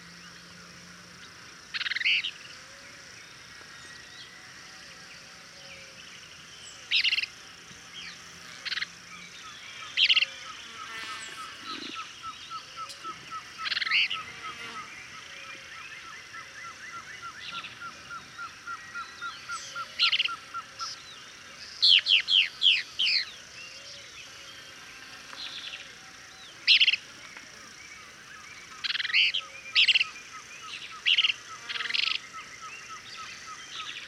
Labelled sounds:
Plain-crested Elaenia (Elaenia cristata)
- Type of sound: song